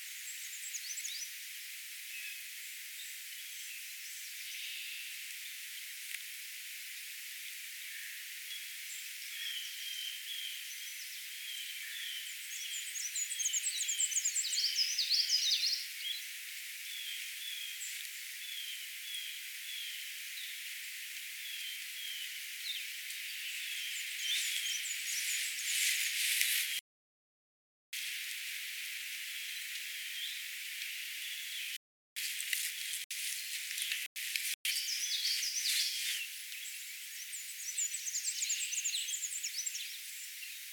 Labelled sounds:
Black-and-white Warbler (Mniotilta varia)
- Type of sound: song